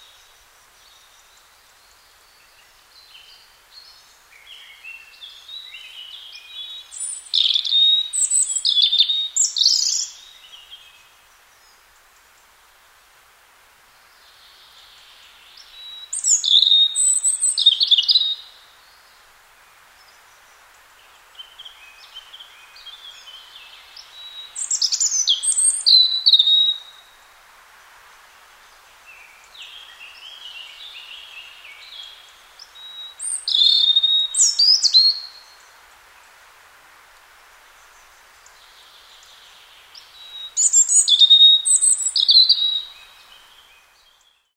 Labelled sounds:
European Robin (Erithacus rubecula)
- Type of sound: song